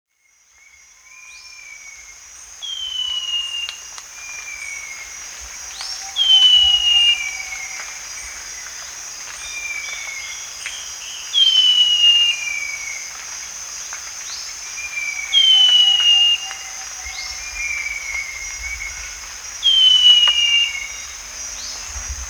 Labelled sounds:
Collared Gnatwren (Microbates collaris)
- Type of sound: song
- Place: Sabalillo, Loreto, Peru
- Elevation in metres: 100